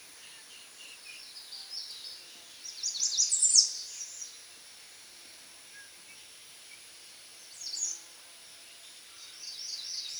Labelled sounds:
American Redstart (Setophaga ruticilla)
- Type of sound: song